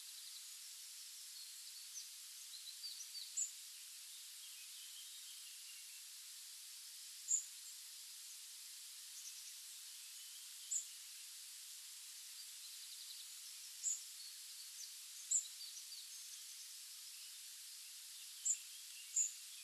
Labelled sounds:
Eurasian Wren (Troglodytes troglodytes)
- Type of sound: begging call